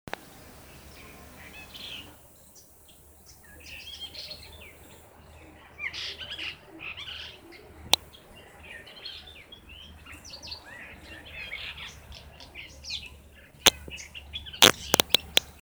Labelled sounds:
Brahminy Starling (Sturnia pagodarum)
- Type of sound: call
- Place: Nagpur, Nagpur, Maharashtra, India
- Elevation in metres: 320
- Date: 2014-10-12 16:00